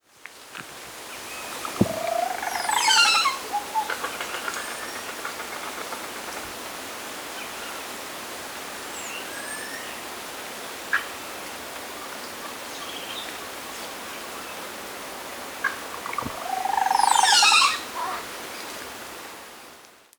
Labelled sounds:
Crested Oropendola (Psarocolius decumanus)
- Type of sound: song
- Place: Route de Guatemala (Kourou), French Guiana
- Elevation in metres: 10
- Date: 2020-01-22 13:00